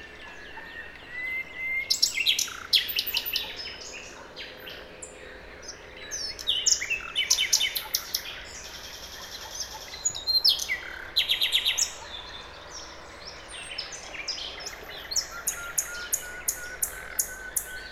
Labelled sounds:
Common Nightingale (Luscinia megarhynchos)
- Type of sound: song